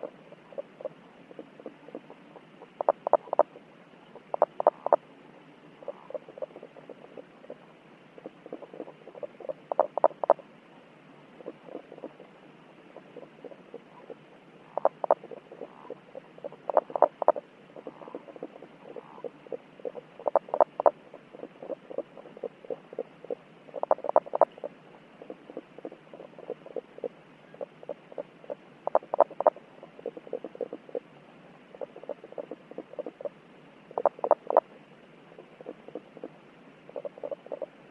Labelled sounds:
Common Spadefoot (Pelobates fuscus)
- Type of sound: advertisement call